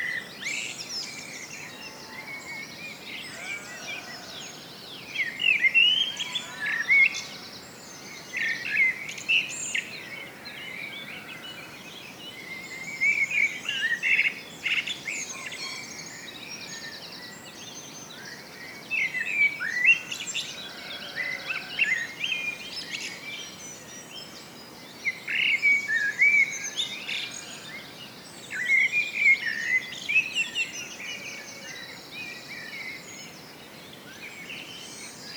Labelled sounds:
Common Blackbird (Turdus merula)
- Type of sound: song